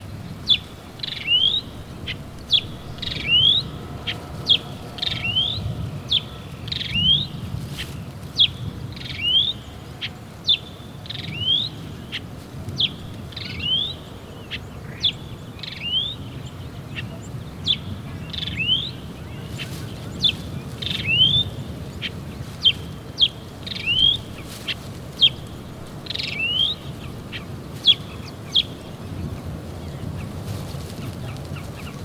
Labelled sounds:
Anteater Chat (Myrmecocichla aethiops)
- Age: adult
- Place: University Campus, Maiduguri, Borno, Nigeria
- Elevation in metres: 320
- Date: 2022-05-16 16:30